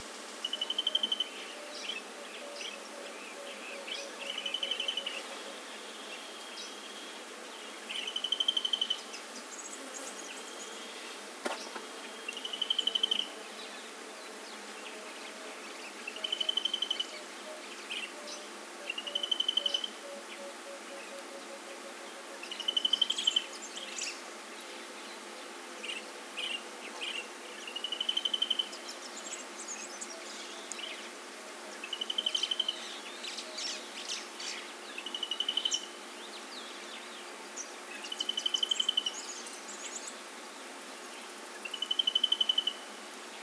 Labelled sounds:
Brubru (Nilaus afer)
- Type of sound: song
- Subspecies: minor
- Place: Meru National Park, Meru County, Kenya
- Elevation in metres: 550
- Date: 2024-03-06 11:55